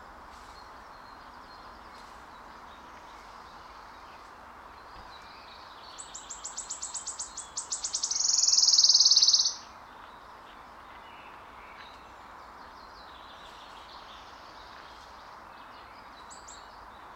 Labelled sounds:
Wood Warbler (Phylloscopus sibilatrix)
- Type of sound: song